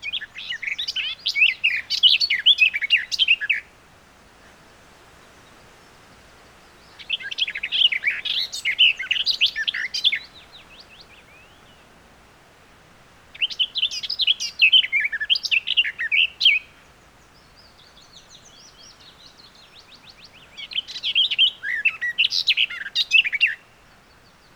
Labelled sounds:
Garden Warbler (Sylvia borin)